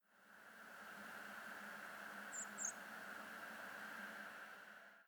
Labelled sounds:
Common Blackbird (Turdus merula)
- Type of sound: flight call
- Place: Tychy Hetmańska (near Tychy), Tychy, śląskie, Poland
- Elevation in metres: 260
- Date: 2019-10-18 06:17